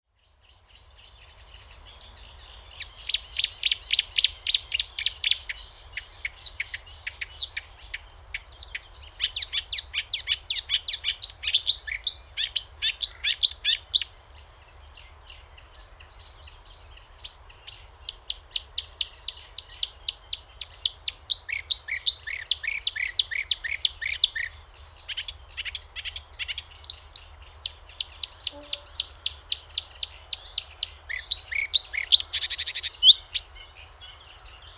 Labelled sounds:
Marsh Warbler (Acrocephalus palustris)
- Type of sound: song
- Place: Batterivej, Nordstrand, Skagen, Frederikshavn Municipality, North Denmark Region, Denmark
- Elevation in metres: 0
- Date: 2023-06-06 07:00
- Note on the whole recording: A morning with lots of singing Marsh Warblers resting during their night migration North-East